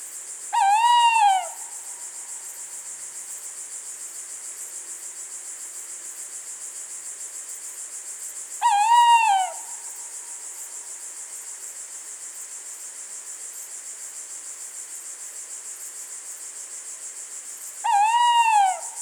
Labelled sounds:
Tawny Owl (Strix aluco)